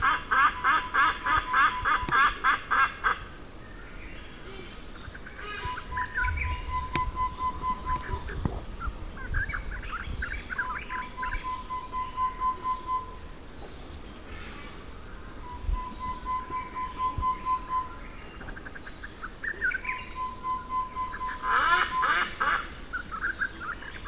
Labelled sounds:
White-spotted Flufftail (Sarothrura pulchra)
- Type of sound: song